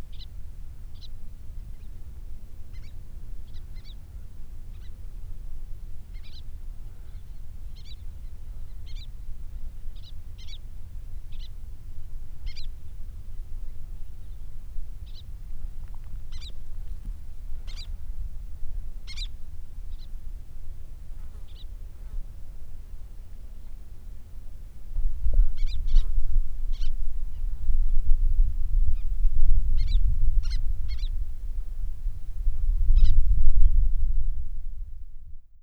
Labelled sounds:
Saunders's Tern (Sternula saundersi)
- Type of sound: flight call